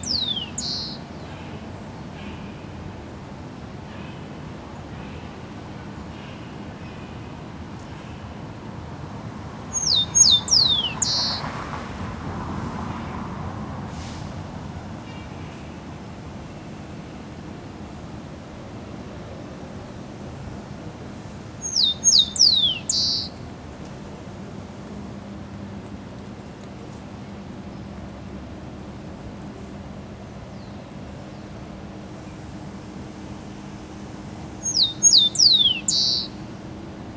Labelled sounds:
Rufous-collared Sparrow (Zonotrichia capensis)